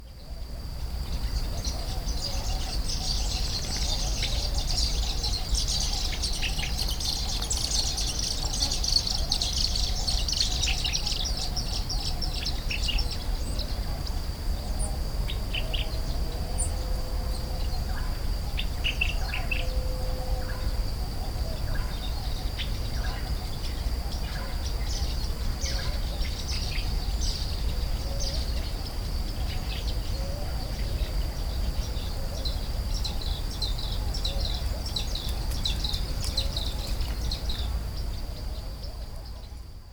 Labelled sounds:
Pied Kingfisher (Ceryle rudis)
- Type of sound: call
- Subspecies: rudis
- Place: Forêt de Bängr-Weoogo, Ouagadougou, Burkina Faso
- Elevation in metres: 300
- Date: 2013-03-17 08:30
- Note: Several birds calling excitedly, chasing each other